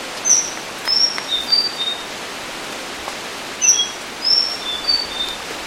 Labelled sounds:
Sulawesi Fantail (Rhipidura teysmanni)
- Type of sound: song
- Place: Gunung Ambang, Sulawesi, Indonesia
- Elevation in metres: 1300
- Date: 2014-09-14 09:30